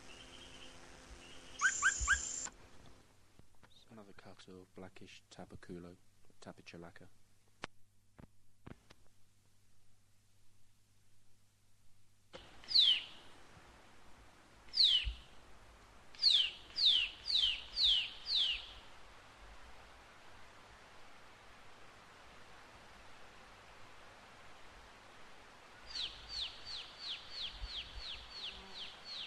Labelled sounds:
White-browed Hemispingus (Kleinothraupis auricularis)